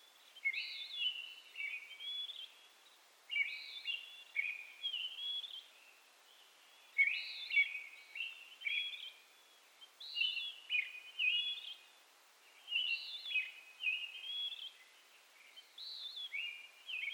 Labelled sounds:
American Robin (Turdus migratorius)
- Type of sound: song